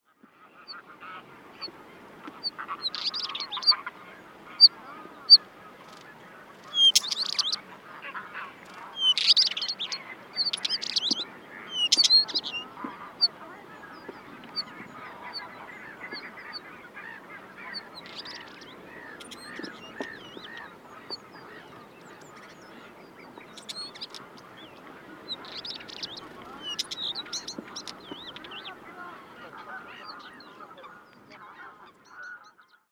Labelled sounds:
Northern Wheatear (Oenanthe oenanthe)
- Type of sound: call, song
- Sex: male
- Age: adult
- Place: Angarnsjöängen, Vallentuna Municipality, Stockholms län, Sweden
- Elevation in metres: 10
- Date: 2022-04-30 11:30
- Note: Two males in dispute over territory